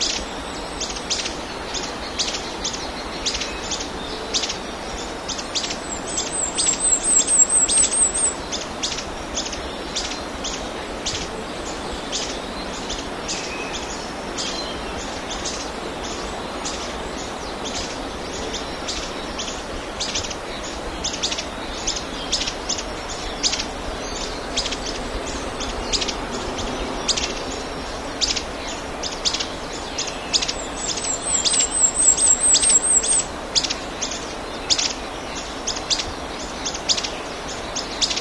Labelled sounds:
Brown-capped Whitestart (Myioborus brunniceps)
- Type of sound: song